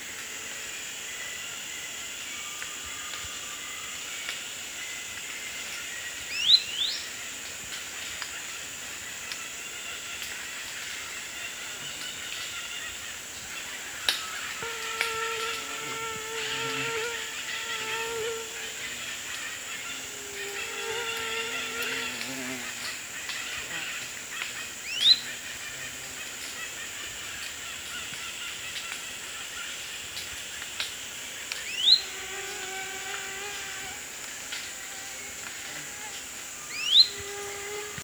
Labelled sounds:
Wire-tailed Manakin (Pipra filicauda)
- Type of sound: song